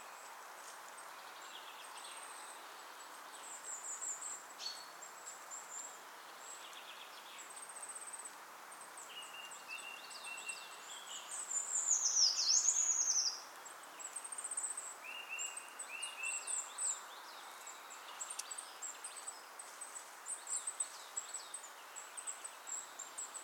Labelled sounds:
Eurasian Treecreeper (Certhia familiaris)